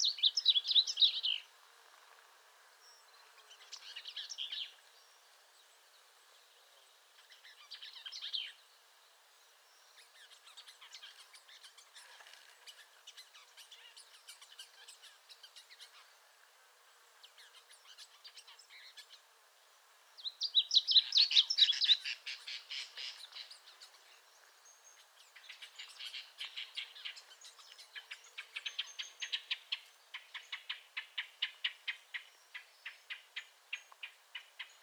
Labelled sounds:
Varied Bunting (Passerina versicolor)
- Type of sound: song